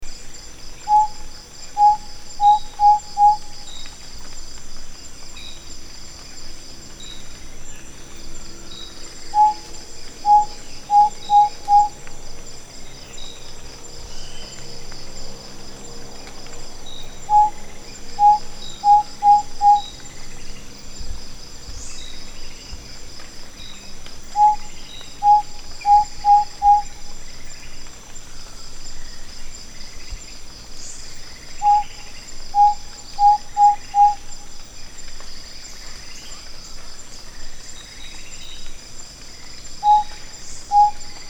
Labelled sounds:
Fluffy-backed Tit-Babbler (Macronus ptilosus)
- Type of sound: song
- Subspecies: ptilosus
- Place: Johor, Panti Forest Reserve, Bunker Trail, c.1km, Malaysia
- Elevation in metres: 30
- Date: 2012-12-03 06:55
- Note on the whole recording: Natural song as the bird moved slowly around in dense low vegetation at the forest edge. Same bird as on XC114369. Note that the interval between calling has decreased in response to playback